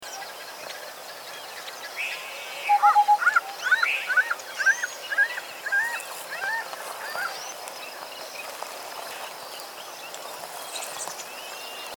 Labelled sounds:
Augur Buzzard (Buteo augur)
- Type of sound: flight call
- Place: PDs Patch, W of Arusha, Arusha Region, Tanzania
- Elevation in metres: 1400
- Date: 2017-11-07 14:04